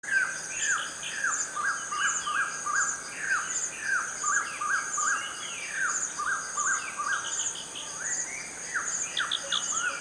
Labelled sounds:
White-crested Laughingthrush (Garrulax leucolophus)
- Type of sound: song
- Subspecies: belangeri
- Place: Loikaw, Kayah, Myanmar
- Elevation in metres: 900
- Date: 2015-10-10 16:00